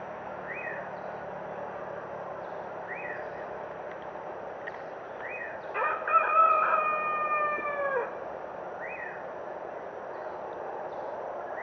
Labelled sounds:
Pauraque (Nyctidromus albicollis)
- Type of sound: song
- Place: Parque Nacional del Arroz (La Guaira)Estación Ferrocarril Caldas Viejo, Alvarado, Tolima, Colombia
- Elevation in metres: 400
- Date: 2020-01-10 05:23